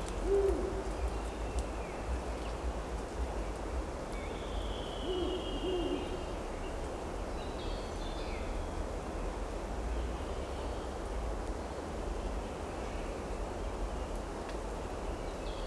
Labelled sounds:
Ural Owl (Strix uralensis)